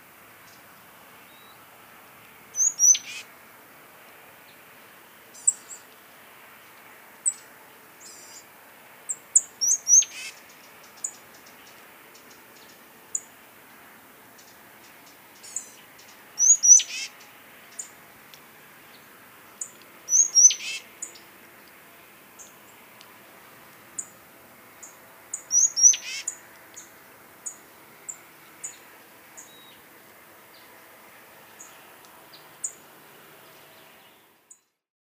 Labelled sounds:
Black-crested Titmouse (Baeolophus atricristatus)
- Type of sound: call